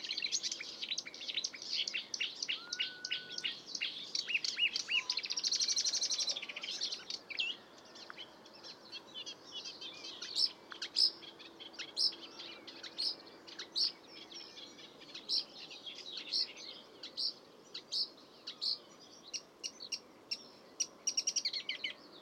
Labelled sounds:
Marsh Warbler (Acrocephalus palustris)
- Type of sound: song